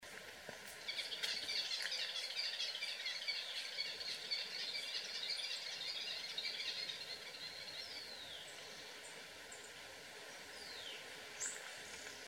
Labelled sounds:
Scarlet-bellied Mountain Tanager (Anisognathus igniventris)